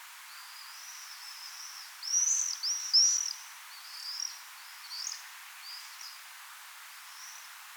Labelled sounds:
Common Swift (Apus apus)
- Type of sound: flight call
- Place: Hesse (near Frankfurt am Main), Darmstadt, Hessen, Germany
- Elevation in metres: 110
- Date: 2017-06-26 21:00